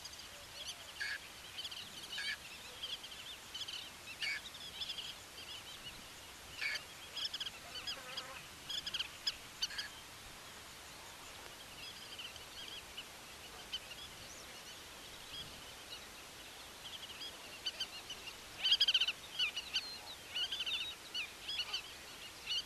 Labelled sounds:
Collared Pratincole (Glareola pratincola)